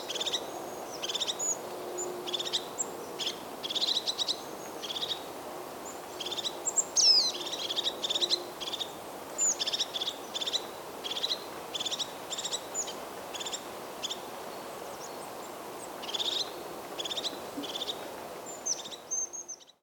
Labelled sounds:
European Crested Tit (Lophophanes cristatus)